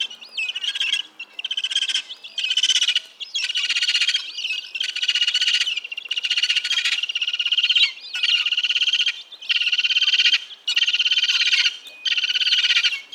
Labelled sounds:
Vulturine Guineafowl (Acryllium vulturinum)